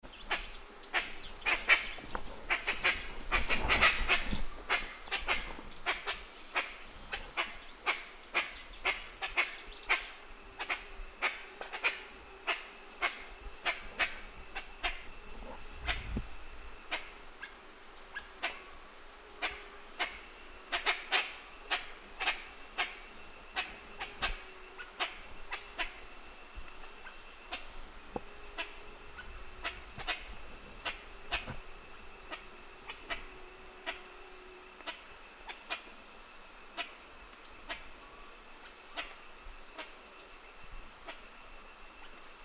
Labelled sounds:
Speckled Chachalaca (Ortalis guttata)
- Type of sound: call
- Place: Explorer's Inn Tambopata, Madre de Dios, Peru
- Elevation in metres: 220
- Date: 2011-01-01 06:00
- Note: Early morning behind the lodge a flock of Speckled Chacalacas were making a raucous noise while waking up